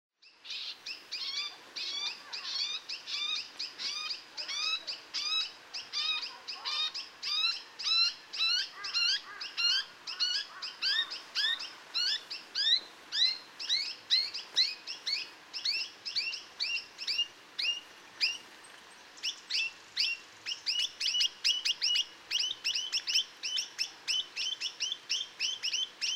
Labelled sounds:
Chinese Nuthatch (Sitta villosa)
- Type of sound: call
- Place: Dongxia forest reserve, NE of Xining, Qinghai, China
- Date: 2019-07-05 12:30